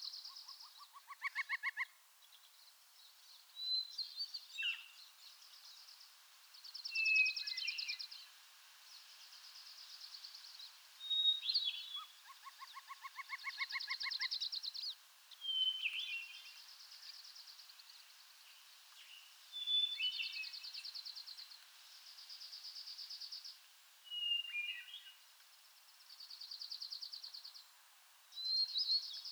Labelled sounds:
Hermit Thrush (Catharus guttatus)
- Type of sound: song